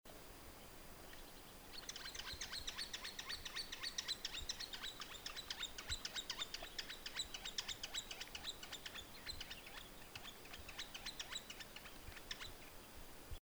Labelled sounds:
Hairy Woodpecker (Leuconotopicus villosus)
- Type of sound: call
- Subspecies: scrippsae
- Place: Observatorio area, Sierra San Pedro Martir, Baja California, Mexico
- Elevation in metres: 2400
- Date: 2010-09-25
- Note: whickering call